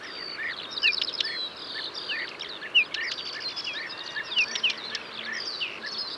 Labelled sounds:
European Bee-eater (Merops apiaster)
- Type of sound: alarm call, call
- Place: Saraiķi, Vērgales pagasts, Latvia
- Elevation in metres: 0
- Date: 2005-06-16 09:20
- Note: Recorded near the breeding site